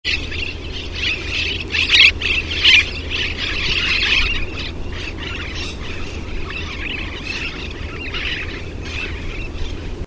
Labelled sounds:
Slender-billed Parakeet (Enicognathus leptorhynchus)
- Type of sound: flight call
- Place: El Volcan (Puerto Octay), Chile
- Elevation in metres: 200
- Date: 2006-02-08
- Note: flying group of about 30 birds